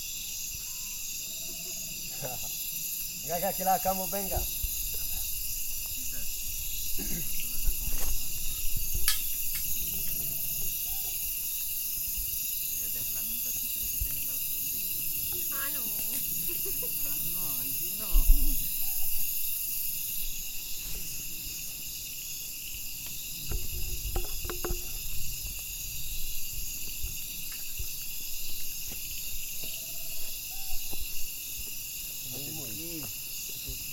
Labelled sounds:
Tropical Screech Owl (Megascops choliba)
- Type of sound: song